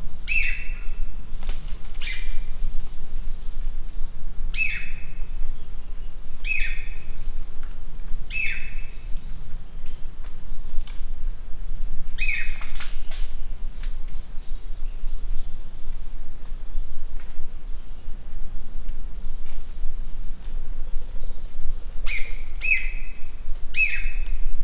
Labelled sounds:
Scarlet-rumped Cacique (Cacicus microrhynchus)
- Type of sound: song